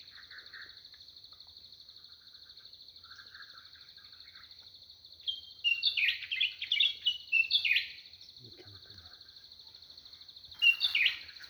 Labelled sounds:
Kretschmer's Longbill (Macrosphenus kretschmeri)